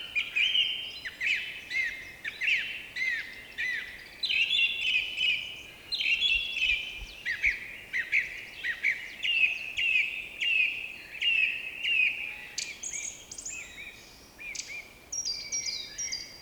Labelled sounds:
Song Thrush (Turdus philomelos)
- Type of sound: song